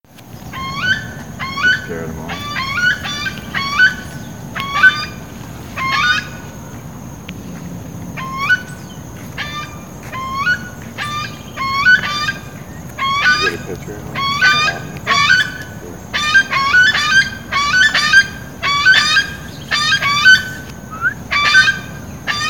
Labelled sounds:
Chestnut-winged Chachalaca (Ortalis garrula)
- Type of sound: song
- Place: Universidad del Norte, Barranquilla, Atlántico, Colombia
- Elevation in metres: 20
- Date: 2018-12-04 06:00